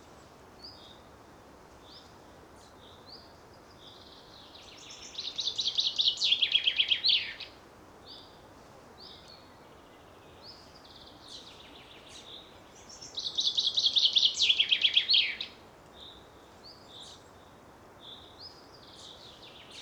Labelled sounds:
Common Chaffinch (Fringilla coelebs)
- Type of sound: song